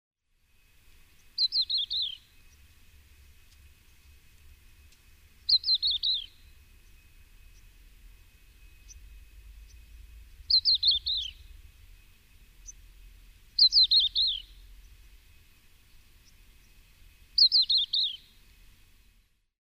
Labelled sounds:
Crested Lark (Galerida cristata)
- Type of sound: call, song
- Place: Muscat, Muscat Governorate, Oman
- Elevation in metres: 40
- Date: 2023-02-01 08:00